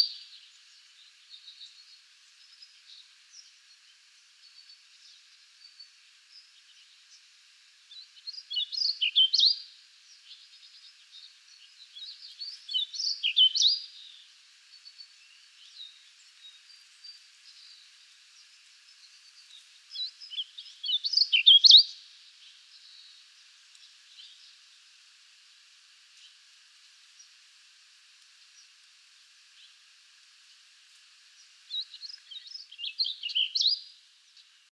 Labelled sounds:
Warbling Vireo (Vireo gilvus)
- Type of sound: song